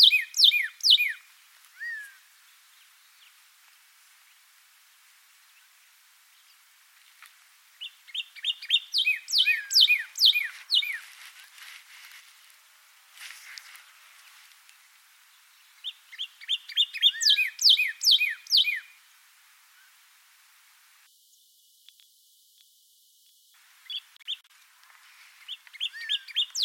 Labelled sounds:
Northern Cardinal (Cardinalis cardinalis)
- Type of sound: song